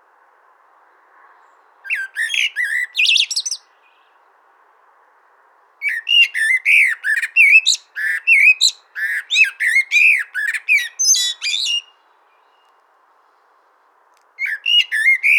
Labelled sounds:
Common Blackbird (Turdus merula)
- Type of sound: song